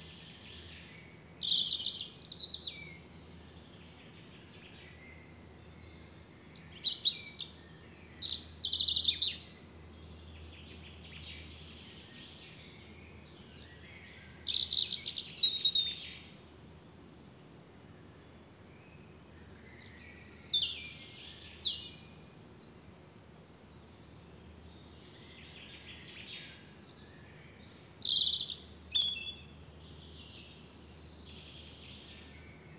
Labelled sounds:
European Robin (Erithacus rubecula)
- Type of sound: song